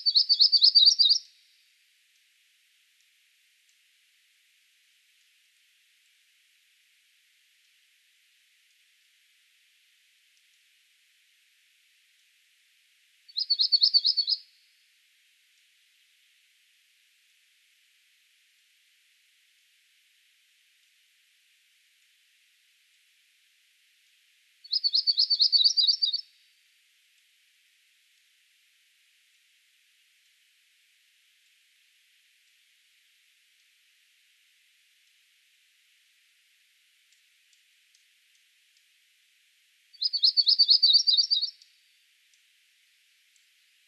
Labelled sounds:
Audubon's Warbler (Setophaga auduboni)
- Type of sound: song